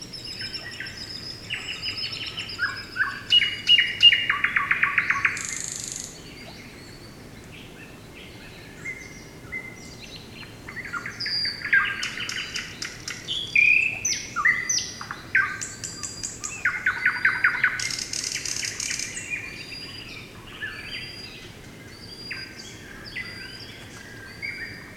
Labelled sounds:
Thrush Nightingale (Luscinia luscinia)
- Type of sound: song